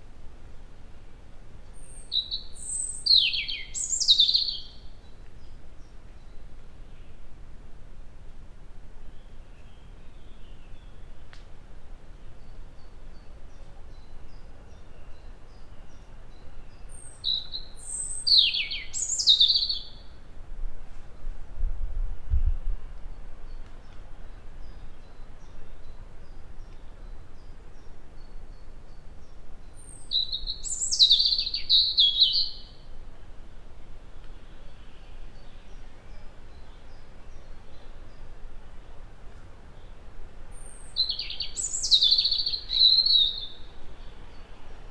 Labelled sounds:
European Robin (Erithacus rubecula)
- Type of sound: song